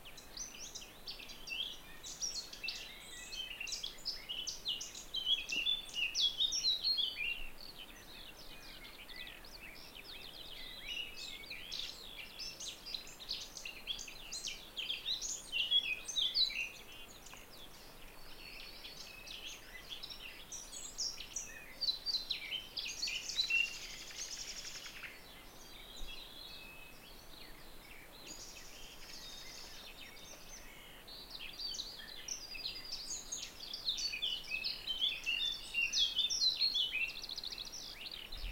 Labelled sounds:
Eurasian Blackcap (Sylvia atricapilla)
- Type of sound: song